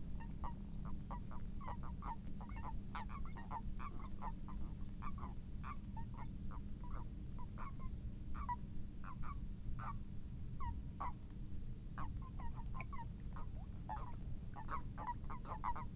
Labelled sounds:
Common Toad (Bufo bufo)
- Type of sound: advertisement call